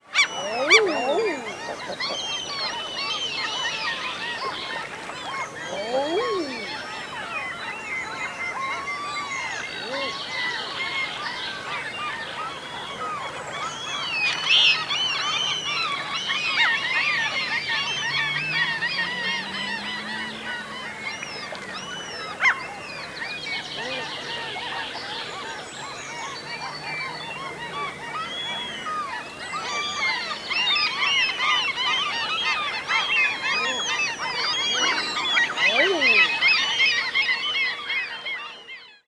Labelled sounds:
Common Eider (Somateria mollissima)
- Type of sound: song
- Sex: female, male
- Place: Kallvik, Helsinki, Uusimaa, Finland
- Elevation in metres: 0
- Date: 2023-04-21 07:06
- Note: A tranquil morning by the sea